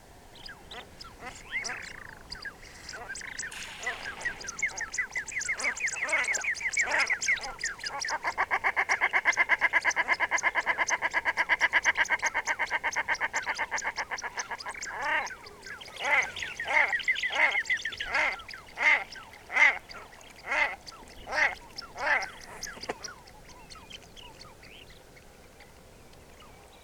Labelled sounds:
Common Shelduck (Tadorna tadorna)
- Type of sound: alarm call, call, flight call
- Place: Hyères, Var, Provence-Alpes-Côte d'Azur, France
- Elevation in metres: 0
- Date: 2020-04-29 19:55